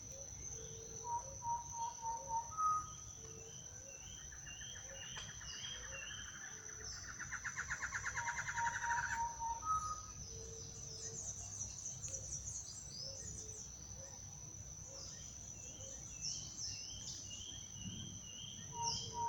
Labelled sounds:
Rufous-and-white Wren (Thryophilus rufalbus)
- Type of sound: song
- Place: El Valle de Antón, Coclé Province, Panama
- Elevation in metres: 600
- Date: 2021-09-04 09:09